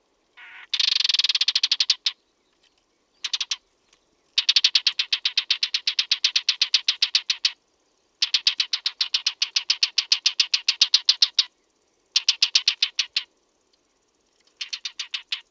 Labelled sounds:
Barred Warbler (Curruca nisoria)
- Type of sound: alarm call, call, flight call, rattle
- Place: Türju, Saaremaa Parish, Saare maakond, Estonia
- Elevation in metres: 0
- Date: 2020-07-10 10:00